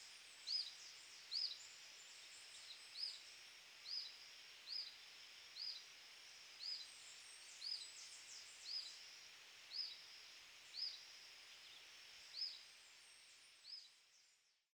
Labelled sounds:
Rough-legged Tyrannulet (Phyllomyias burmeisteri)